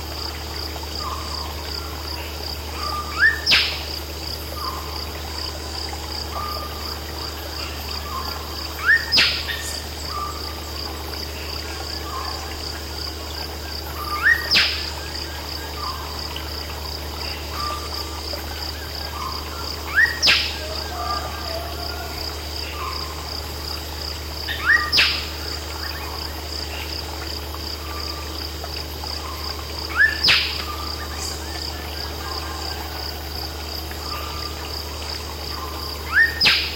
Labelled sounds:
Black-sided Robin (Poecilodryas hypoleuca)
- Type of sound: song